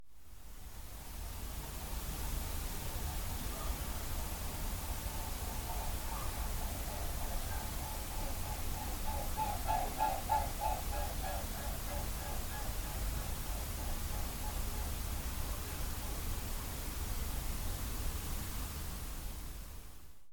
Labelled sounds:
Mute Swan (Cygnus olor)
- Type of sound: wingbeats
- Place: Lunteren, Ede, Gelderland, Netherlands
- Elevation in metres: 10
- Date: 2020-04-09 00:30